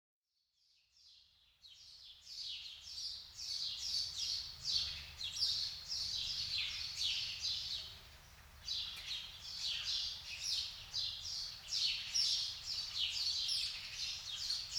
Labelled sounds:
House Sparrow (Passer domesticus)
- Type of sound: call
- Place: Córdoba, Córdoba, Andalucía, Spain
- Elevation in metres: 130
- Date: 2020-05-01